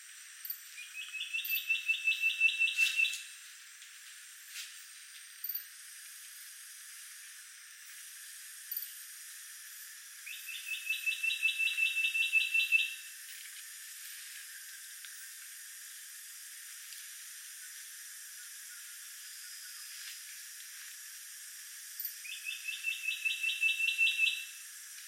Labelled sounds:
Ochre-collared Monarch (Arses insularis)
- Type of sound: song
- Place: Nimbokrang, Papua, Indonesia
- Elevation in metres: 70
- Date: 2017-09-23 14:30